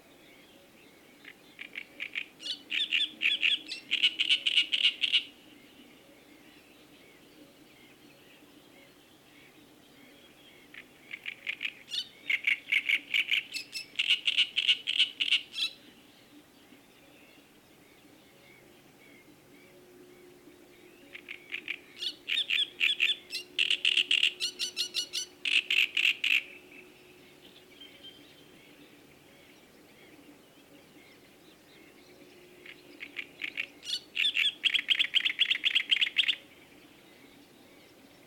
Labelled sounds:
Great Reed Warbler (Acrocephalus arundinaceus)
- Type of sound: song